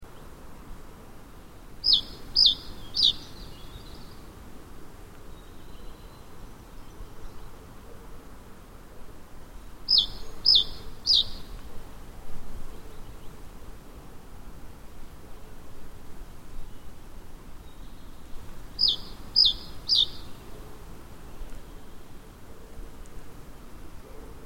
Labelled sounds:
Common Reed Bunting (Emberiza schoeniclus)
- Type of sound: song
- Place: Hotelli Kuusamon Portti, Kajaanintie 151, 93999 Kuusamo, Finland
- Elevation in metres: 214
- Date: 2011-04-06 00:43